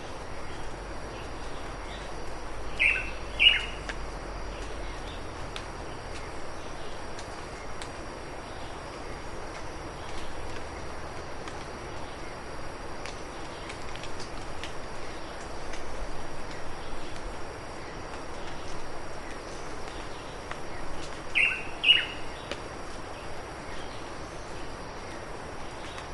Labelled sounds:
Blue Manakin (Chiroxiphia caudata)
- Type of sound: song